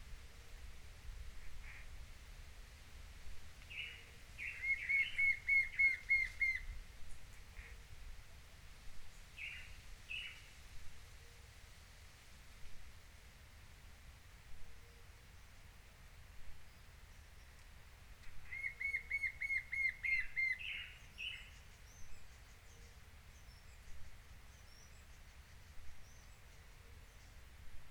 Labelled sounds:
White-shouldered Fire-eye (Pyriglena leucoptera)
- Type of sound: song